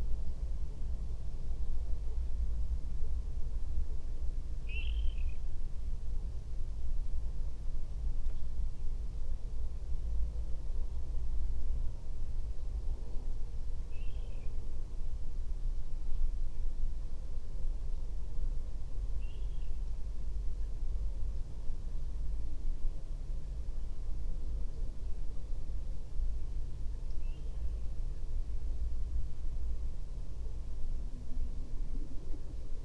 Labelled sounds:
Water Rail (Rallus aquaticus)